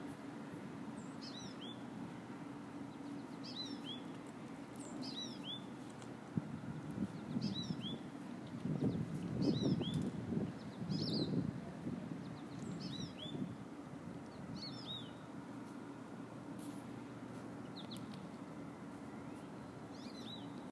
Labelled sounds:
American Goldfinch (Spinus tristis)
- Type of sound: call
- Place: UVM Redstone Campus, Burlington, Vermont, United States
- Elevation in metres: 120
- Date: 2019-05-13 12:24